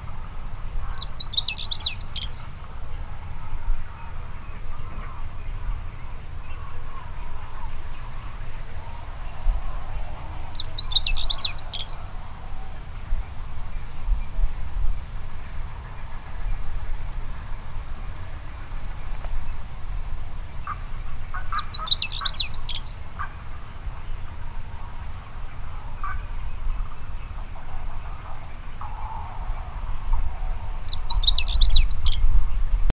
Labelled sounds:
Chestnut-eared Bunting (Emberiza fucata)
- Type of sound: song